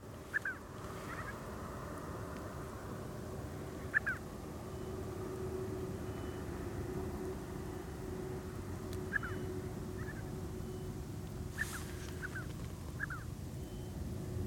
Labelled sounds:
Spotted Sandgrouse (Pterocles senegallus)
- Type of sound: flight call
- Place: HaArava Region, Be'er Sheva, South District, Israel
- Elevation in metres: 190
- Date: 2019-04-02 09:00